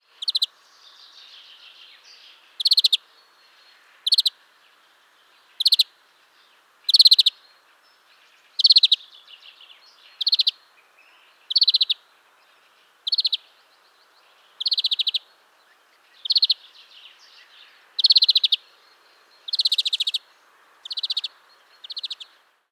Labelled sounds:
European Greenfinch (Chloris chloris)
- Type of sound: call
- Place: Tartu, Tartu linn, Tartu maakond, Estonia
- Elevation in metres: 70
- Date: 2022-04-11 08:30